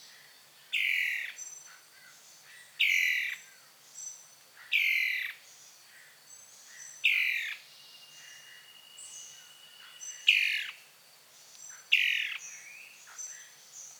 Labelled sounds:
Spot-backed Antshrike (Hypoedaleus guttatus)
- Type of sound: call
- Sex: female
- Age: adult
- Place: RPPN Serra Bonita, Camacan-BA, Bahia, Brazil
- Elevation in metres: 800
- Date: 2021-07-07 9:00